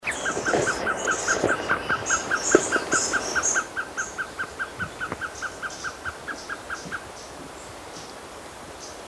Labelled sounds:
Blackish Tapaculo (Scytalopus latrans)
- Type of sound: call
- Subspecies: latrans
- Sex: male
- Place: Antioquia: Páramo de Frontino, Colombia
- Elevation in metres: 3150
- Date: 2004-08-13 06:05
- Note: Collected (ICN 35023). Tape ref. A 405-407